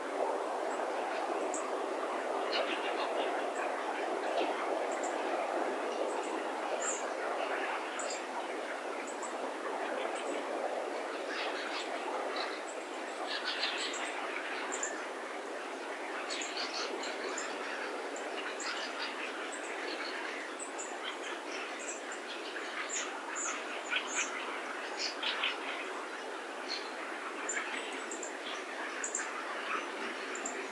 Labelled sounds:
Fieldfare (Turdus pilaris)
- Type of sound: call